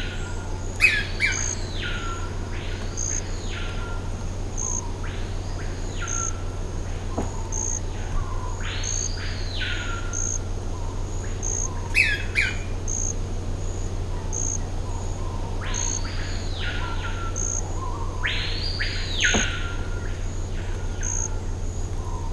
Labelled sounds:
Brownish Twistwing (Cnipodectes subbrunneus)